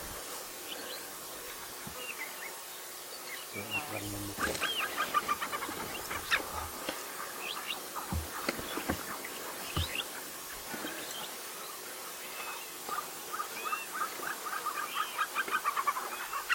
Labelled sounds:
Tibetan Snowcock (Tetraogallus tibetanus)